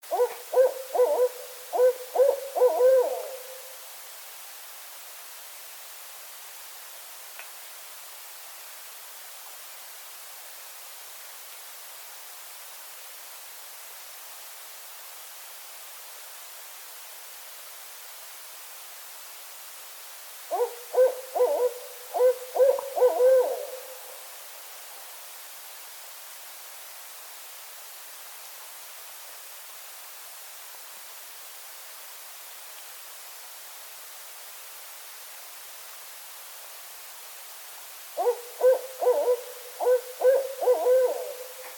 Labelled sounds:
Barred Owl (Strix varia)
- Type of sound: call
- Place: Raccoon Pt Rd, Orcas Island, San Juan County, Washington, United States
- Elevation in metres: 100
- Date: 2020-08-14 23:30